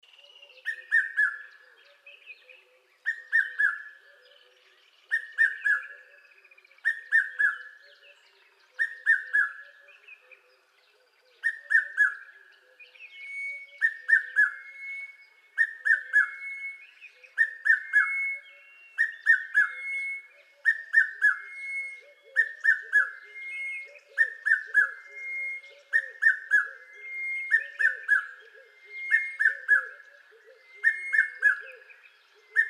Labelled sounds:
Red-chested Cuckoo (Cuculus solitarius)
- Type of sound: song
- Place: Mmabolela Reserve, Limpopo, South Africa
- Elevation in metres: 750
- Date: 2014-11-28 07:15